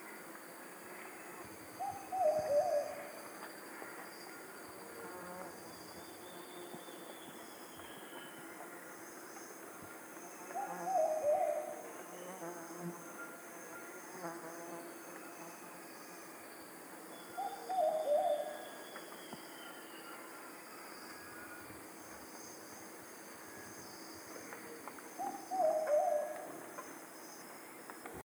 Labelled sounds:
Plumbeous Pigeon (Patagioenas plumbea)
- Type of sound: song